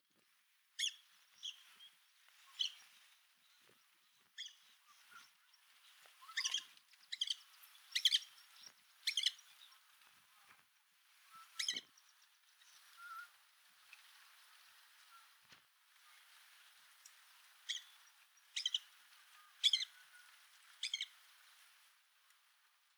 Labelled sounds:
Piapiac (Ptilostomus afer)
- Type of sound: call
- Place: Station de recherche de SOTUBA, Bamako, Mali
- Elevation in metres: 320
- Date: 2016-04-09 09:30
- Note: Two birds in flight, at least one calling